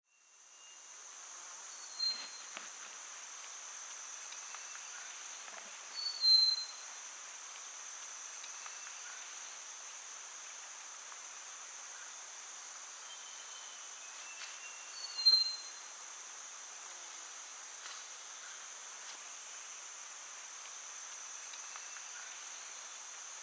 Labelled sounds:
Jameson's Wattle-eye (Platysteira jamesoni)
- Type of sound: call, song
- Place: Kirimia, Semuliki National Park, Bundibugyo, Western Region, Uganda
- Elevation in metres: 700
- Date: 2015-03-09 10:01